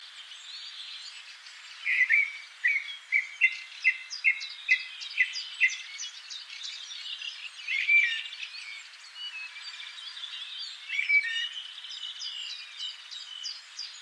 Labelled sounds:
Song Thrush (Turdus philomelos)
- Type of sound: song
- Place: Hansmyra, Straumsbukta, Norway
- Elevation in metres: 90
- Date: 2018-05-11 01:00